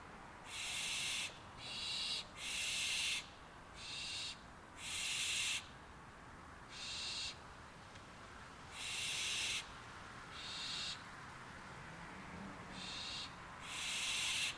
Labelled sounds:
Western Barn Owl (Tyto alba)